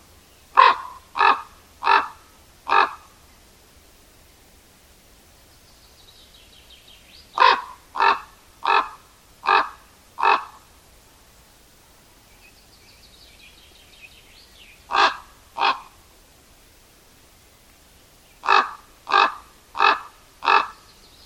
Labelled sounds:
Northern Raven (Corvus corax)
- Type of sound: call